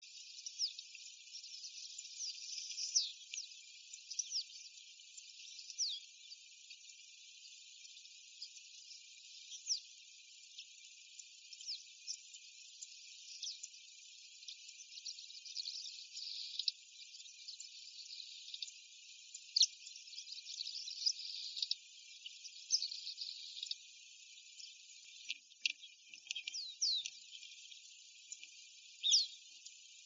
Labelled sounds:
Blue-and-white Swallow (Pygochelidon cyanoleuca)
- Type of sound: call, song
- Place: Reserva Biológica do Mato Grande - Arroio Grande, Rio Grande do Sul, Brazil
- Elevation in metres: 0
- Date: 2008-05-17 08:50
- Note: Low quality. noise filtered